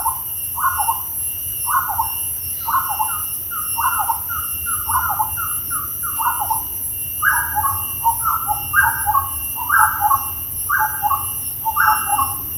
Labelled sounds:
Large Scimitar Babbler (Erythrogenys hypoleucos)
- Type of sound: call, song
- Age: adult
- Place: Mã Đà, Vĩnh Cửu District, Dong Nai, Vietnam
- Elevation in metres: 70
- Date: 2023-07-19 15:41